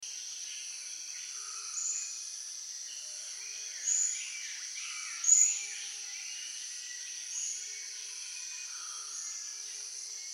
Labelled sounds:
Blue-crowned Hanging Parrot (Loriculus galgulus)
- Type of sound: flight call, song
- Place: Taman Negara: Merapoh entrance road, Pahang, Malaysia
- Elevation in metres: 180
- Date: 2016-08-24 07:56